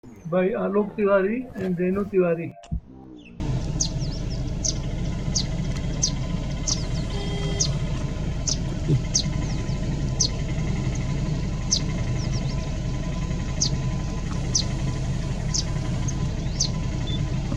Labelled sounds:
Sind Sparrow (Passer pyrrhonotus)
- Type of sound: song
- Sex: male
- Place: Kherki Mazra, Gurgaon, Gurgaon, Haryana, India
- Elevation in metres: 220
- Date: 2016-02-25 09:30
- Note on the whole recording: Male was calling/singing on an early Spring morning sitting in an acacia tree close to rural settlement and a road passing nearby. Recording only minimally shortened to cut out the traffic noise